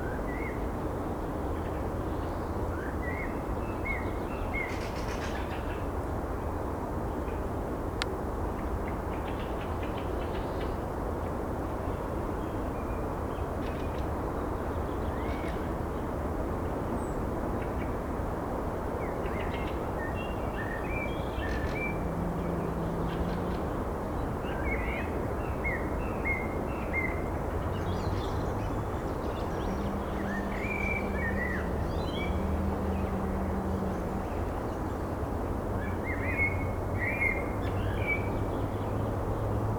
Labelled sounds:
Song Thrush (Turdus philomelos)
- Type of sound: song